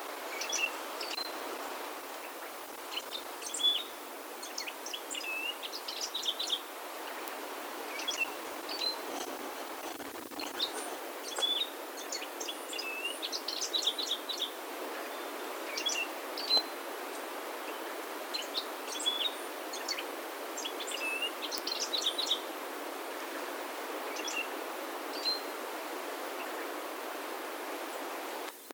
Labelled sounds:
Large-footed Finch (Pezopetes capitalis)